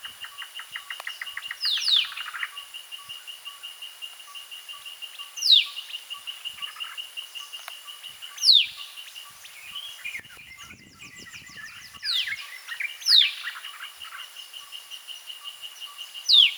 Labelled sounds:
Purple-throated Cuckooshrike (Campephaga quiscalina)
- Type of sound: call
- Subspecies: quiscalina
- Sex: female, male
- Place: Twifo, Central, Ghana
- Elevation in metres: 150
- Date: 2018-04-30 09:30
- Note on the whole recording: Male and female calling, with most of the calls from the male. Perched 8 meters high in medium-sized tree, located in a mostly grasskland area